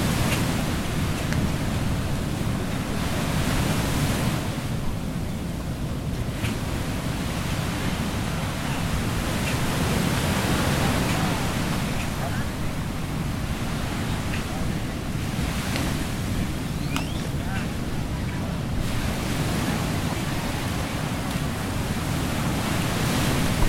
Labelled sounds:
Great-tailed Grackle (Quiscalus mexicanus)
- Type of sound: song